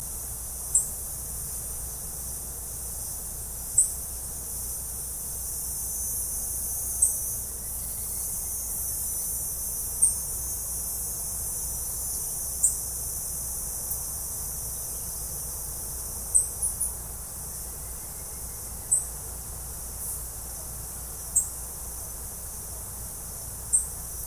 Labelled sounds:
Black-tailed Myiobius (Myiobius atricaudus)
- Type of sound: call
- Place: Gaspar, Gaspar, Santa Catarina, Brazil
- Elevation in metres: 20
- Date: 2014-04-08 08:30